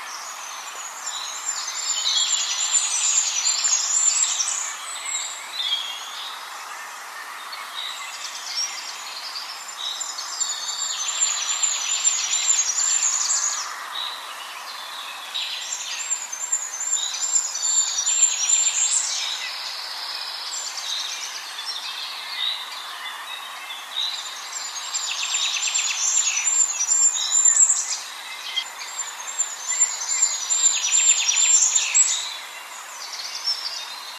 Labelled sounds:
Goldcrest (Regulus regulus)
- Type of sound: song